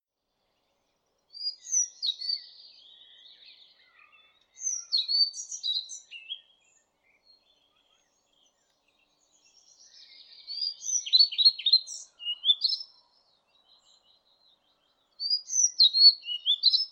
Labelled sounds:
European Pied Flycatcher (Ficedula hypoleuca)
- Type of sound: song
- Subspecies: hypoleuca
- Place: Färjestaden, Öland, Sweden
- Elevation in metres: 10
- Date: 2022-06-04 06:30